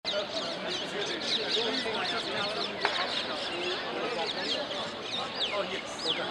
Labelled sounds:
Rose-ringed Parakeet (Psittacula krameri)
- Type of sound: Taj Mahal:, song
- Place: Agra, Agra, Uttar Pradesh, India
- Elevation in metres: 160
- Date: 2016-03-17 13:18
- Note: Taj Mahal, India: Habitat: trees lining the long pool in front of the Taj. The recording was not modified. A special thank you to Charles Farrell. He identified the species